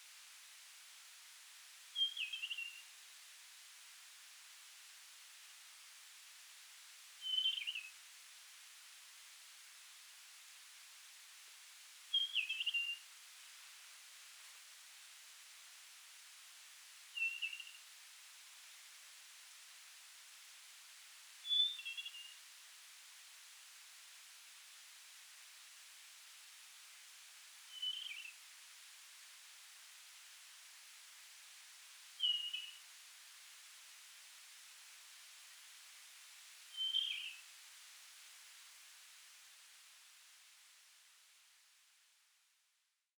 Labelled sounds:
Desert Wheatear (Oenanthe deserti)
- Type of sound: song